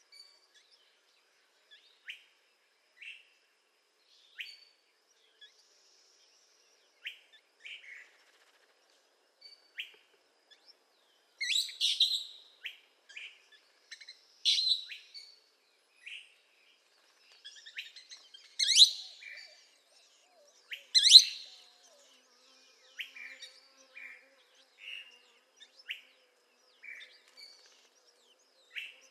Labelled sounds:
Thick-billed Kingbird (Tyrannus crassirostris)
- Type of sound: call